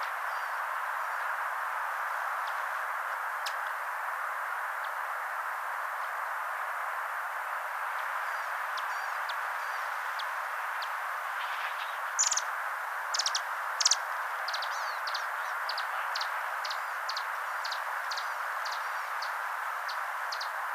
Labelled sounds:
Lucifer Sheartail (Calothorax lucifer)
- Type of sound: call